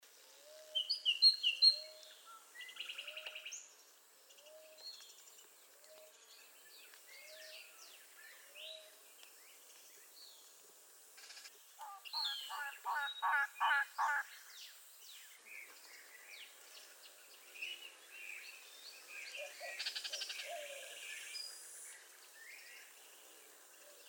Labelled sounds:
Streak-backed Oriole (Icterus pustulatus)
- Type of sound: call, song
- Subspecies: microstictus
- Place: Arroyo Uvalama, Álamos, Sonora, Mexico
- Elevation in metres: 400
- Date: 2018-07-19 07:22
- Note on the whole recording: about 5 birds present, following each other around, at least two adult males, one immature male, a couple of females; just scattered rattles and chert calls for much of it, but highlights are perhaps: Day song at start, interesting set of varied calls and high notes at 3:13, some days songs and interesting calls 5:42 to 6:30, day song at 7:30 and 8:17, rattle into chert call 8:25 with more to 8:40 and at 10:33, day song at 11:35 and 11:52, three hard rattles after 12:22, day song with rattles 13:11, day song 14:14; interval altered to remove partial annotations at 11:53 by 1:42 and 13:06 by :26